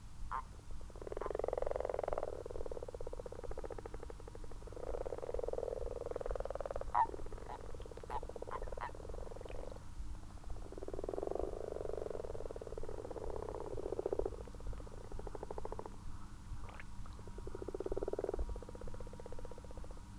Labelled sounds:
Common Frog (Rana temporaria)
- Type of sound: advertisement call